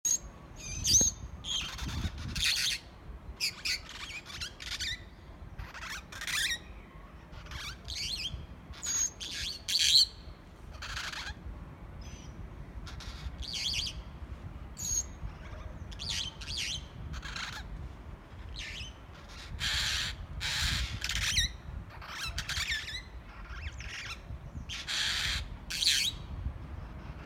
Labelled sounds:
Long-tailed Glossy Starling (Lamprotornis caudatus)